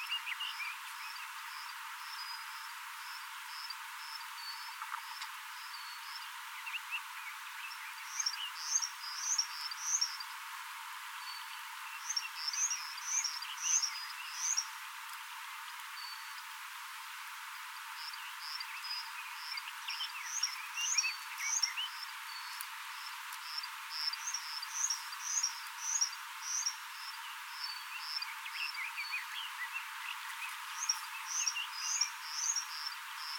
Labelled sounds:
Russet Bush Warbler (Locustella mandelli)
- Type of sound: song